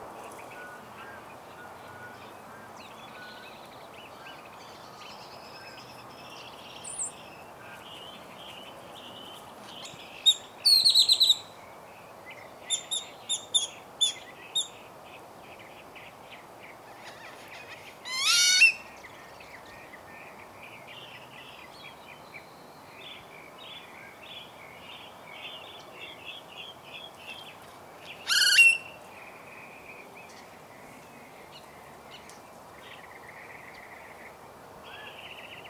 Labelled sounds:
Great-tailed Grackle (Quiscalus mexicanus)
- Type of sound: song